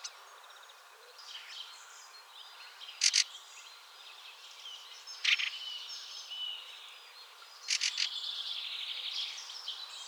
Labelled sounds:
Fieldfare (Turdus pilaris)